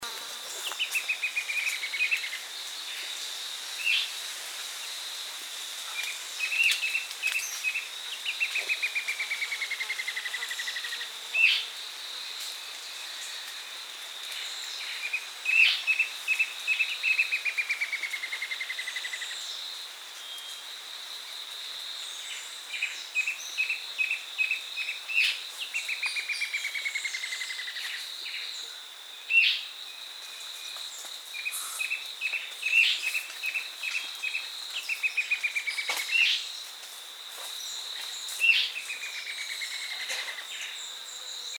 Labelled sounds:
White-flanked Antwren (Myrmotherula axillaris)
- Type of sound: song
- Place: Quebrada Upaquihua, San Martin dept., Peru
- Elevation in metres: 260
- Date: 2013-06-26 10:30
- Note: Response to playback from a male of a pair in a mixed-species flock in understory of semi-deciduous forest near clearing edge. Male fluffed out white flanks and flicked wings in agitated manner as it responded to playback. About 2-5m up. Notice the rapid acceleration of pace, which is more similar to southern heterozyga than to neighboring melaena